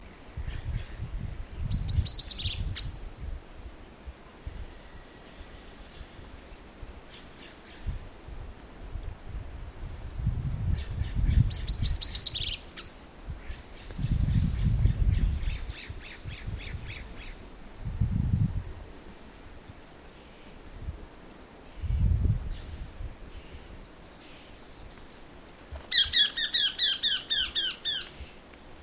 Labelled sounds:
Rufous-crowned Sparrow (Aimophila ruficeps)
- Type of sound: call, song
- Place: Rubio Canyon, Altadena, San Gabriel Mountains, Los Angeles County, California, United States
- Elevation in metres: 550
- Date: 2017-02-11 11:55
- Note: Songs, "deer, deer, deer" calls, and other high-pitched calls that I think were also the sparrow. Recorded at the floor of a canyon with chaparral and scattered canyon live oaks, California bay, and California sycamore. Equipment: Sony PCM-M10 recorder and a Sennheiser ME67 microphone. Edits: trimmed at both ends